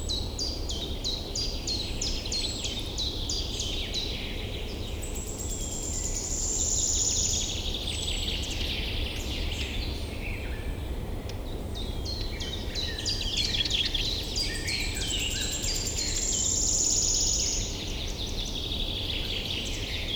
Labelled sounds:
Wood Warbler (Phylloscopus sibilatrix)
- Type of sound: song